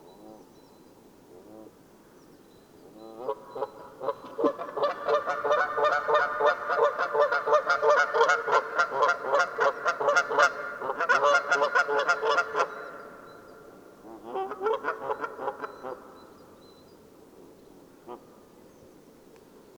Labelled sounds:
Canada Goose (Branta canadensis)